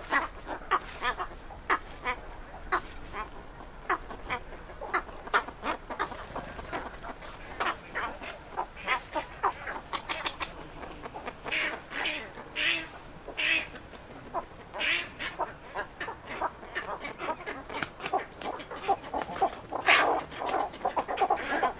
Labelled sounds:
Western Cattle Egret (Bubulcus ibis)
- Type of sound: call